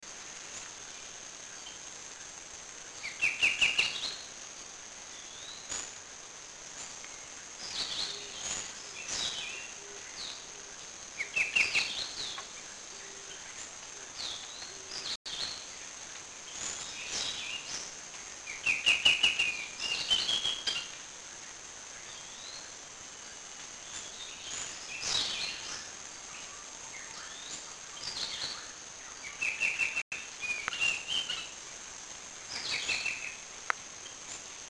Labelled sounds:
Dusky Antbird (Cercomacroides tyrannina)
- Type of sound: song
- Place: Old Gamboa Road, Panama Province, Panama
- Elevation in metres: 30
- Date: 2012-04-28